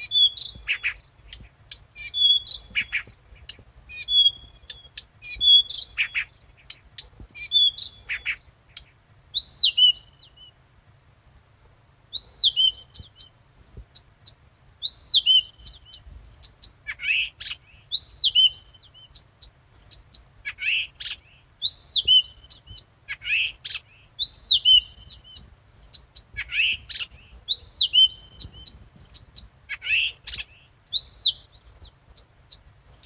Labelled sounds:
Blyth's Reed Warbler (Acrocephalus dumetorum)